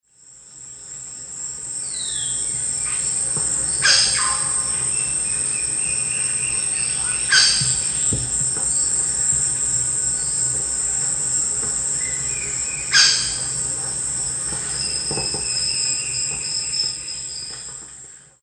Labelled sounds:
Black-necked Red Cotinga (Phoenicircus nigricollis)
- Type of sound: call
- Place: Explornapo lodge, Loreto, Peru
- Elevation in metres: 200
- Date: 2008-09-21 08:00